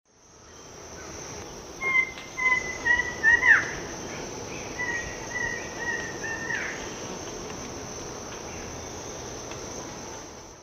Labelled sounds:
Mouse-colored Antshrike (Thamnophilus murinus)
- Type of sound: duet
- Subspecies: canipennis
- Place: Orellana: 'Maxus' road km 37 (27 km SSE Pompeya), Ecuador
- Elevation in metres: 275